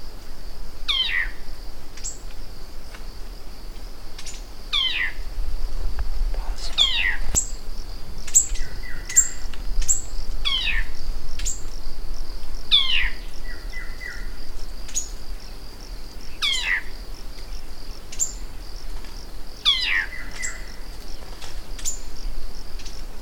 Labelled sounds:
Moustached Wren (Pheugopedius genibarbis)
- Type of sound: call